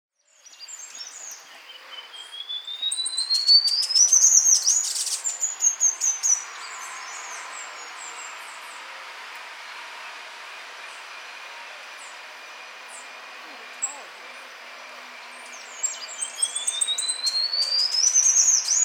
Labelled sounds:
Yungas Warbler (Basileuterus punctipectus)
- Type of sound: song
- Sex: female, male
- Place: Miguelito Pipeline Rd., Cochabamba dept., Bolivia
- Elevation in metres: 1700
- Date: 2016-09-12 08:00
- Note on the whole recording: Response to playback from a pair about 2-5m up in midstory of humid lower subtropical forest